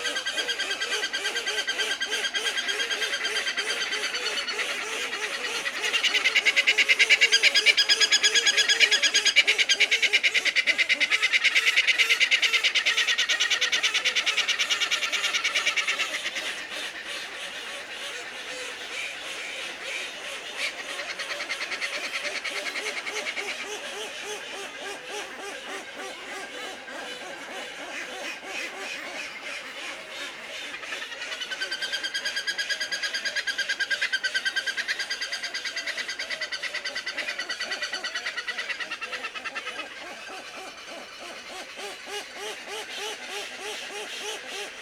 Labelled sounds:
Westland Petrel (Procellaria westlandica)